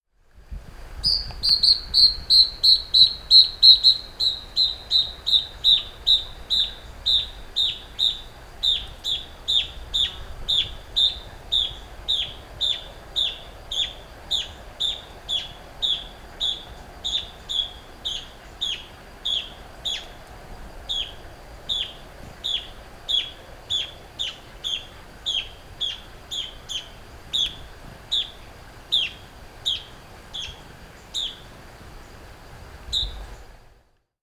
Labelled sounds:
Canyon Wren (Catherpes mexicanus)
- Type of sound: song
- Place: San Simon, Cochise County, Arizona, United States
- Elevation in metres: 1600
- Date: 2017-09-06 19:08
- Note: Unfiltered song